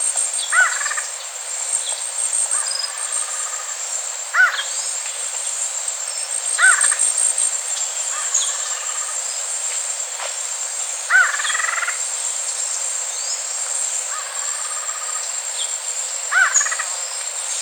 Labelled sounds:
Black-crowned Antshrike (Thamnophilus atrinucha)
- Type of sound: call
- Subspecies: atrinucha
- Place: Playa de Oro, Esmeraldas Province, Ecuador
- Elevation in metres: 160
- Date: 2001-04-10 00:00